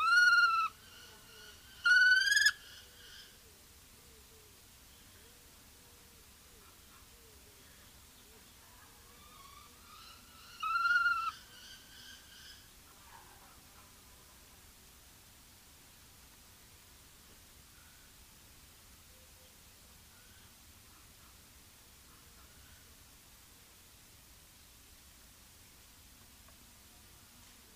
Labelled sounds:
Common Kestrel (Falco tinnunculus)